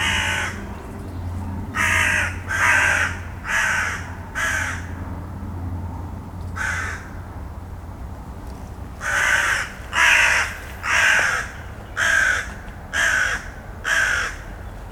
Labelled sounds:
Hooded Crow (Corvus cornix)
- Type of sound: alarm call